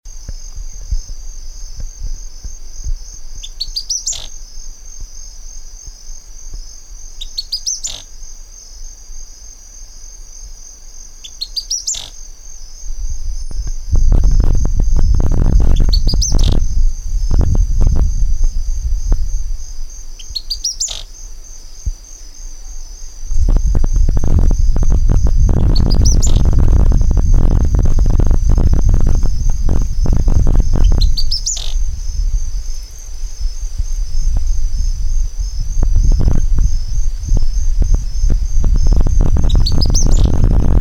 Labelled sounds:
Bearded Tachuri (Polystictus pectoralis)
- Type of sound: song
- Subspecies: brevipennis
- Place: Municipio de Orocué, departamento de Casanare, Colombia
- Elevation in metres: 150
- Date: 2012-02-02 05:40